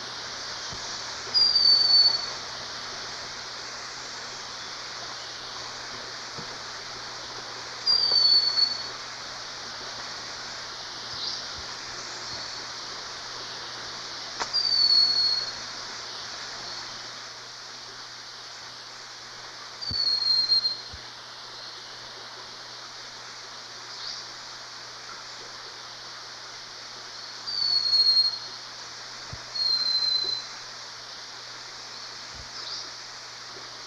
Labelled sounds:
Southern Nightingale-Wren (Microcerculus marginatus)
- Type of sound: song